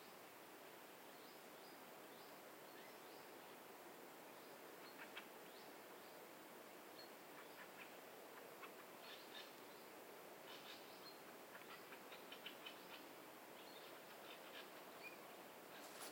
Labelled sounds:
Fieldfare (Turdus pilaris)